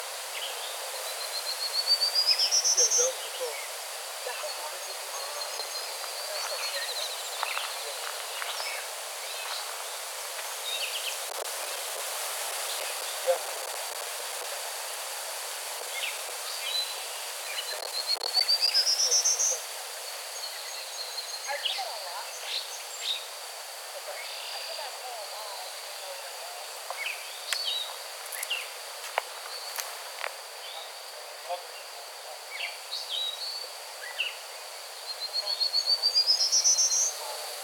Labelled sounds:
Prairie Warbler (Setophaga discolor)
- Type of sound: song
- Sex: male
- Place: Franklin Township, Somerset, New Jersey, United States
- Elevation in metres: 30
- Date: 2021-06-11 08:00
- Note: Grassland